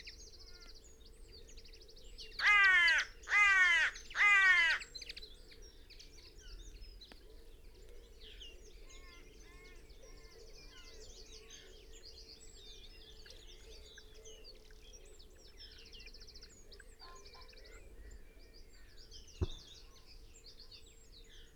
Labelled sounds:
Carrion Crow (Corvus corone)
- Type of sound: call
- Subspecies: corone
- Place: Ryedale District (near West Lutton), North Yorkshire, England, United Kingdom
- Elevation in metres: 100
- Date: 2020-04-12 06:52